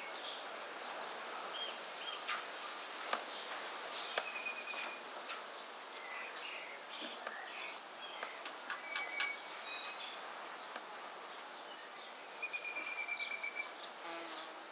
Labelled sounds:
Eurasian Whimbrel (Numenius phaeopus)